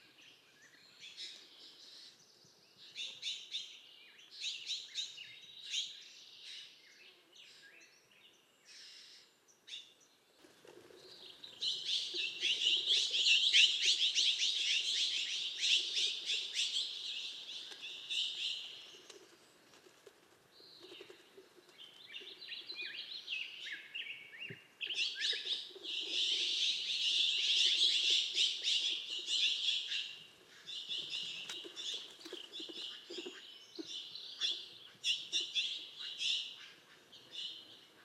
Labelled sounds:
Mexican Jay (Aphelocoma wollweberi)
- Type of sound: call